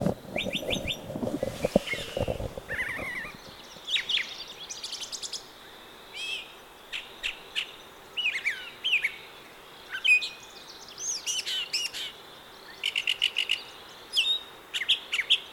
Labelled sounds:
Brown Thrasher (Toxostoma rufum)
- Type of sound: song
- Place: Presqu'ile Provincial Park (near Brighton), Northumberland County, Ontario, Canada
- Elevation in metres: 80
- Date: 2023-04-26 12:30